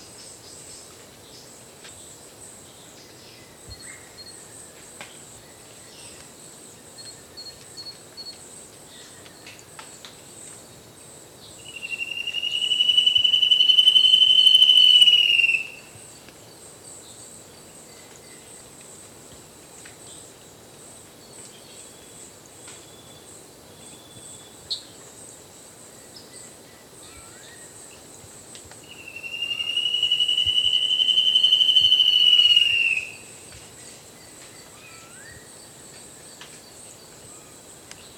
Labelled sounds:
Spot-backed Antshrike (Hypoedaleus guttatus)